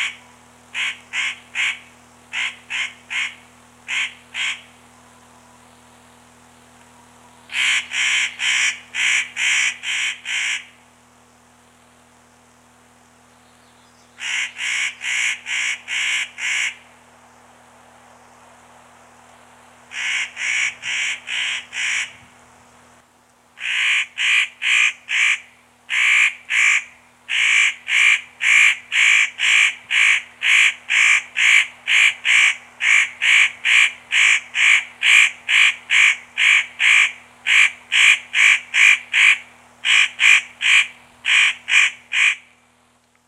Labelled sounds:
Spotted Nutcracker (Nucifraga caryocatactes)